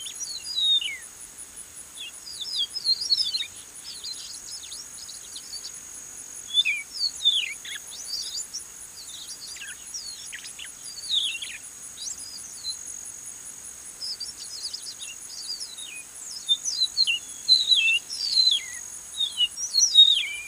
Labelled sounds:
Eastern Meadowlark (Sturnella magna)
- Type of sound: song